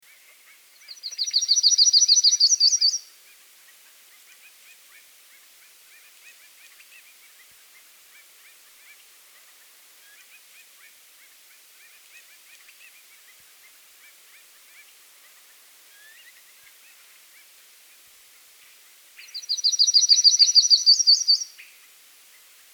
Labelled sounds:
American Yellow Warbler (Setophaga aestiva)
- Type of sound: song
- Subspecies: rubiginosa
- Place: Grizzly Bear Resort (near Healy), Denali, Alaska, United States
- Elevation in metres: 550
- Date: 2015-05-29 10:27